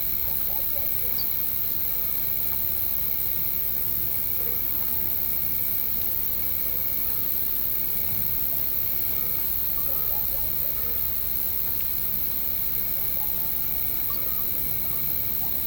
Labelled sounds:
Ortolan Bunting (Emberiza hortulana)
- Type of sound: nocturnal flight call
- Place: Sare, Pyrénées-Atlantiques, Nouvelle-Aquitaine, France
- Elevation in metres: 440
- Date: 2021-09-11 05:01